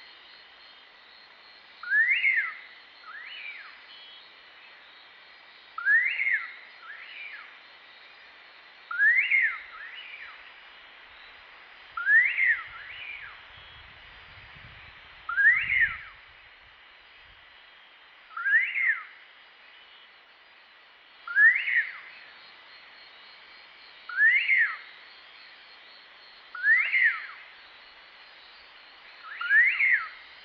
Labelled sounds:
Pauraque (Nyctidromus albicollis)
- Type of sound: song